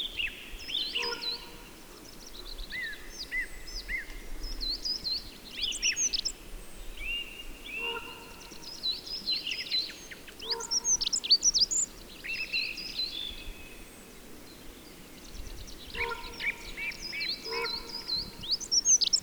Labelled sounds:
Dunnock (Prunella modularis)